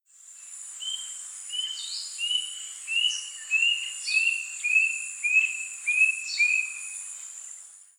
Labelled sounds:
Rusty-breasted Cuckoo (Cacomantis sepulcralis)
- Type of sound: song
- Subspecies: sepulcralis
- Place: Kuala Selangor, Selangor, Malaysia
- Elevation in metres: 20
- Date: 1988-02-16 16:30